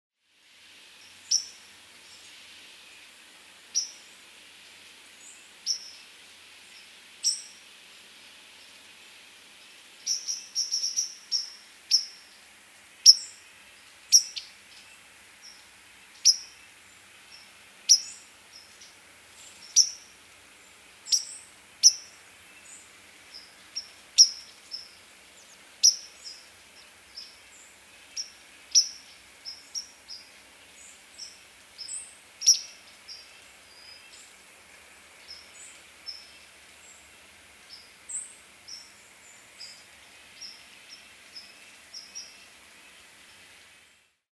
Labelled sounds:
White-throated Sparrow (Zonotrichia albicollis)
- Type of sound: alarm call
- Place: Park Point area, Duluth, Minnesota, United States
- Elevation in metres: 190
- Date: 2014-10-13 09:45
- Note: called as dog approached, on forested trail, flew across trail when dog was close